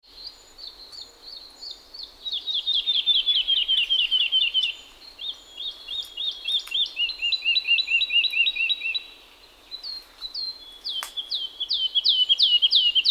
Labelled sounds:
Woodlark (Lullula arborea)
- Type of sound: song
- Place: Gmina Lipowiec Kościelny (near Cegielnia Lewicka), mławski, mazowieckie, Poland
- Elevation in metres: 160
- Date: 2017-03-24 10:00
- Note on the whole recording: The same bird XC361602